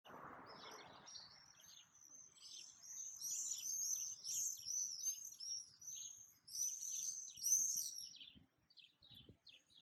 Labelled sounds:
Common Swift (Apus apus)
- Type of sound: song
- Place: Muralto, Locarno, Ticino, Switzerland
- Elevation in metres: 220
- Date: 2017-06-22 14:00